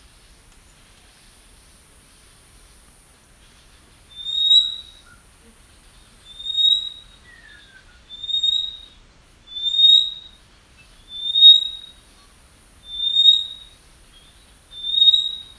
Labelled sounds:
White-headed Robin-Chat (Cossypha heinrichi)
- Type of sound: call
- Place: Calandula, Malanje, Angola
- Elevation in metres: 1100
- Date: 2018-05-09 12:30